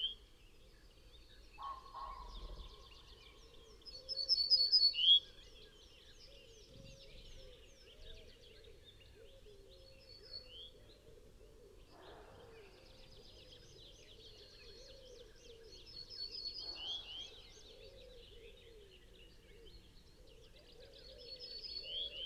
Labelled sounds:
Ortolan Bunting (Emberiza hortulana)
- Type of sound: song